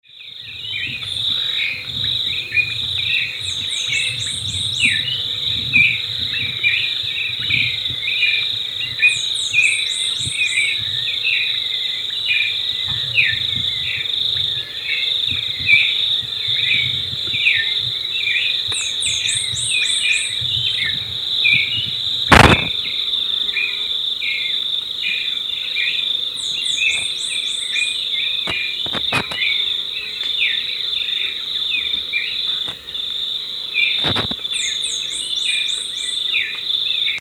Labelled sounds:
Black-capped Sparrow (Arremon abeillei)
- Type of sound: song
- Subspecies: nigriceps
- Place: Zamora-Chinchipe: between El Chorro and Zumba, Ecuador
- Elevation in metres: 1100
- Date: 1997-01-04